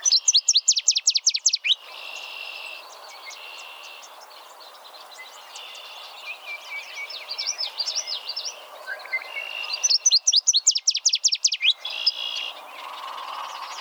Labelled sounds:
Northern Waterthrush (Parkesia noveboracensis)
- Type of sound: song